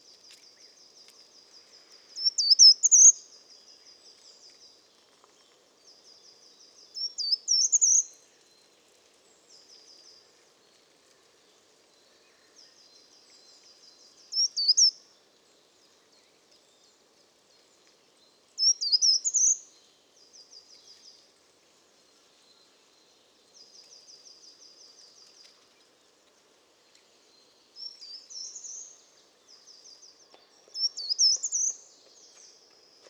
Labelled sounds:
Short-toed Treecreeper (Certhia brachydactyla)
- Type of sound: song